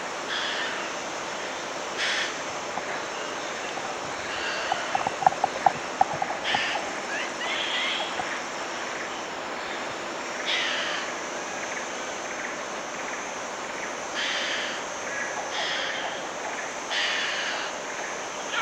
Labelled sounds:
Bornean Bristlehead (Pityriasis gymnocephala)
- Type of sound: call